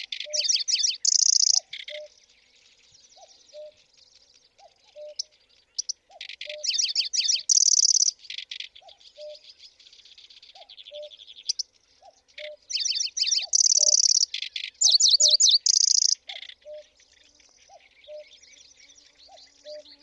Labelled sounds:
Pallas's Grasshopper Warbler (Helopsaltes certhiola)
- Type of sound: song